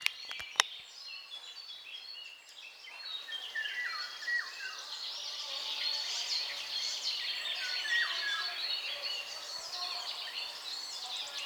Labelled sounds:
Eurasian Golden Oriole (Oriolus oriolus)
- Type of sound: song
- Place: Babadag Forest, Dobrogea, Romania
- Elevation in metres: 120
- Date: 2018-05-18 13:00